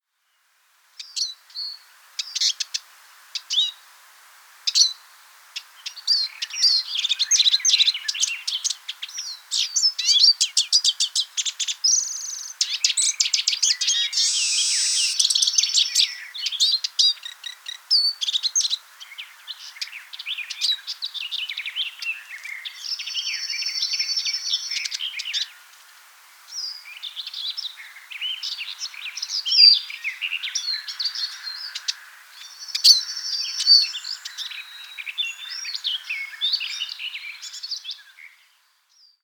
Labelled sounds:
Eurasian Siskin (Spinus spinus)
- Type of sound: song
- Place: Staupshaugen, Levanger, Nord-Trøndelag, Norway
- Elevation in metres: 20
- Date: 2015-06-18 06:00